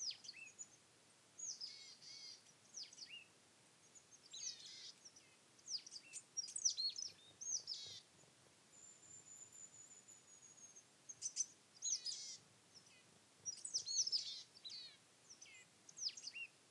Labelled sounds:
Boreal Chickadee (Poecile hudsonicus)
- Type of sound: call